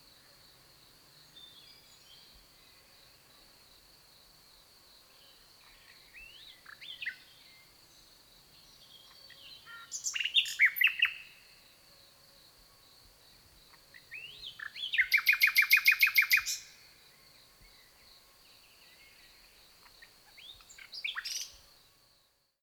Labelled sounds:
Common Nightingale (Luscinia megarhynchos)
- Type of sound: song